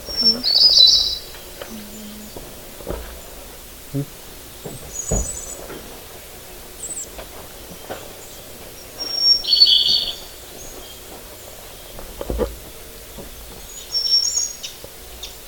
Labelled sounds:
Black-billed Nightingale-Thrush (Catharus gracilirostris)
- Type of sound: song
- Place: Bajo Gloria, Genesis II Natural Area, Costa Rica
- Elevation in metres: 2300
- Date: 1992-03-25 17:00